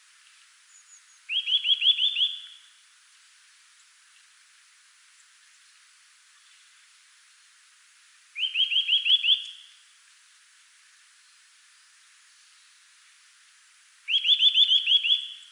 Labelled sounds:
Eurasian Nuthatch (Sitta europaea)
- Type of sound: song